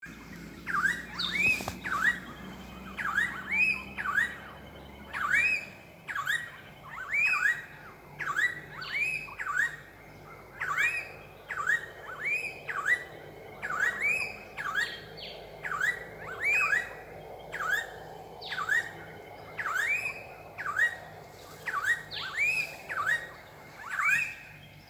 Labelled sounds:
Blue-faced Honeyeater (Entomyzon cyanotis)
- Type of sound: dawn song
- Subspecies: albipennis
- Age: adult
- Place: Batchelor, Coomalie Shire, Northern Territory, Australia
- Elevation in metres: 110
- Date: 2021-08-21 06:33
- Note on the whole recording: two adults giving different vocalisations from nearby trees